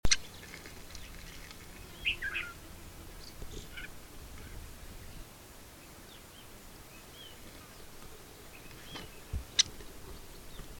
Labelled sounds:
Yellow-crowned Woodpecker (Leiopicus mahrattensis)
- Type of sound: call
- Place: saldi poad amreli gujarat india, India
- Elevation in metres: 100
- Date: 2014-03-31 12:30